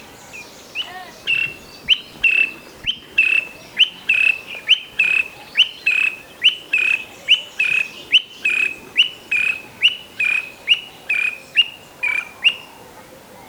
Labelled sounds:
Greater Honeyguide (Indicator indicator)
- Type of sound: song
- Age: adult
- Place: West Kanyada (near Rodi Kopany), Asego, Homa Bay County, Kenya
- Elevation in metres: 1400
- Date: 2023-06-04 07:00